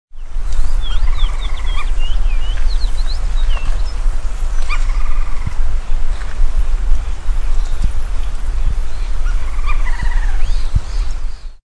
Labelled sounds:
Lineated Woodpecker (Dryocopus lineatus)
- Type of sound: call
- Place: Pilcopata area, Manu Road, Cusco, Peru
- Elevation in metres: 850
- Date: 2010-09-08 10:35
- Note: 2 birds, one more distant (quieter on recording)